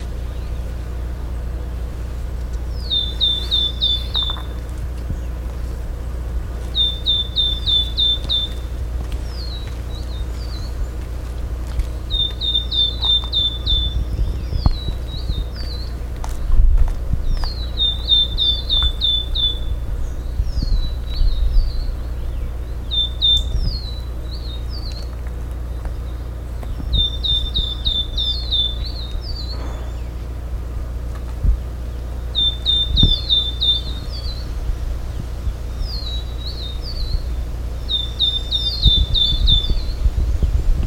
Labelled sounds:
Green-backed Tit (Parus monticolus)
- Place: 太平山山毛櫸步道, Taiwan
- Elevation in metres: 1900
- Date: 2023-05-28 07:02